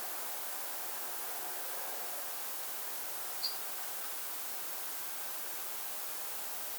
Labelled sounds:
Ortolan Bunting (Emberiza hortulana)
- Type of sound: flight call, nocturnal flight call
- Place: Ida Gerhard, Netherlands
- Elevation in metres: 10
- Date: 2020-08-20 03:37